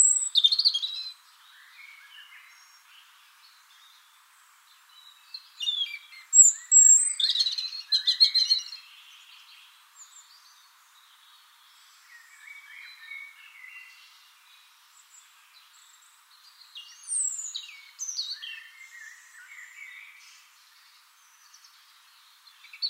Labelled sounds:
European Robin (Erithacus rubecula)
- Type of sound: song